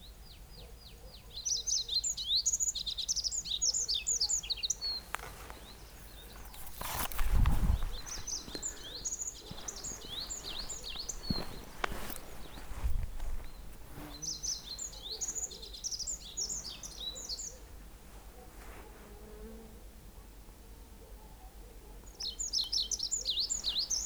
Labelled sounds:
Olive-backed Pipit (Anthus hodgsoni)
- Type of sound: song